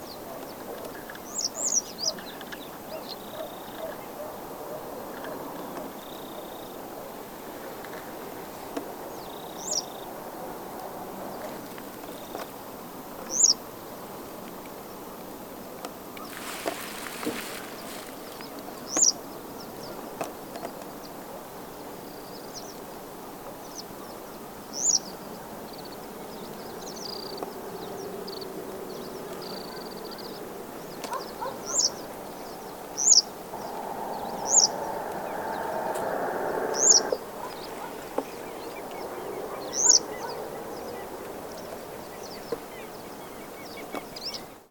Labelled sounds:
Western Yellow Wagtail (Motacilla flava)
- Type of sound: song